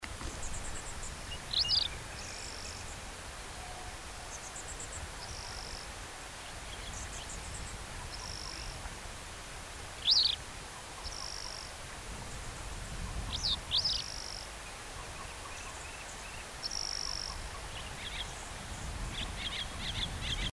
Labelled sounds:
Madagascar Lark (Eremopterix hova)
- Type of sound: song
- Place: Isalo National Park, Isalo, Madagascar
- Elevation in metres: 800
- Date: 2013-11-09 06:00